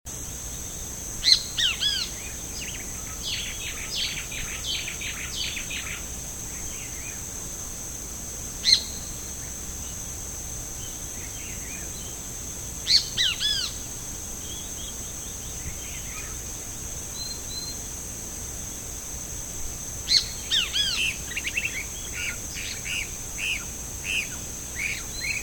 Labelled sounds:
Great Kiskadee (Pitangus sulphuratus)
- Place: SFF Los Colorados, Colombia
- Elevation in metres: 300
- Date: 1996-01-08